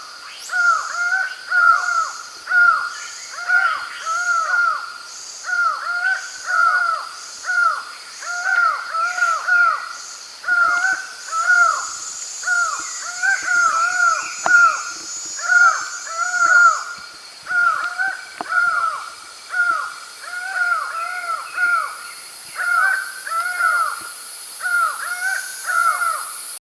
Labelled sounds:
Laughing Falcon (Herpetotheres cachinnans)
- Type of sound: call